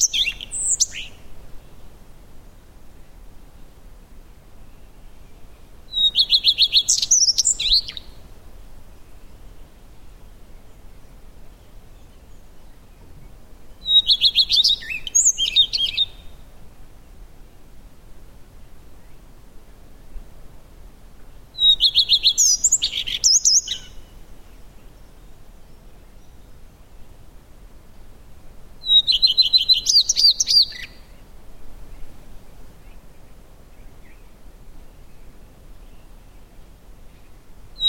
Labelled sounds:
Common Redstart (Phoenicurus phoenicurus)
- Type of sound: song